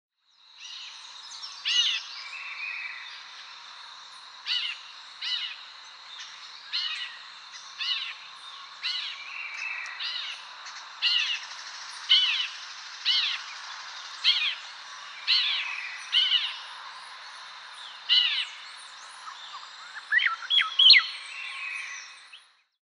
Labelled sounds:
Golden-winged Cacique (Cacicus chrysopterus)
- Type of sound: song
- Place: Calilegua NP, Jujuy, Argentina
- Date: 2013-10-20 06:00